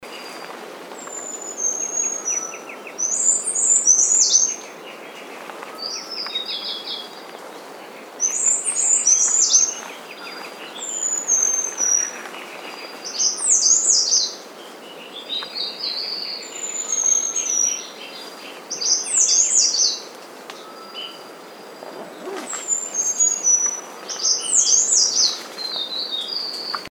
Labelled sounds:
Small Niltava (Niltava macgrigoriae)
- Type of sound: song
- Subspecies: signata
- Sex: male
- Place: Emei Feng, Fujian, China
- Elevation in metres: 1500
- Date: 2014-05-13 09:06
- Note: [The first song phrase on this track (going down the scale, high pitched) and subsequent similar phrases is the niltava]